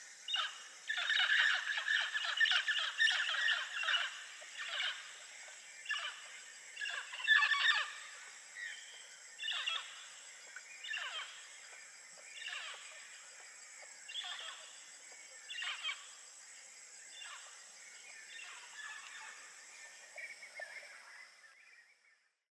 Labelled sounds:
Southern Mealy Amazon (Amazona farinosa)
- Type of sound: flight call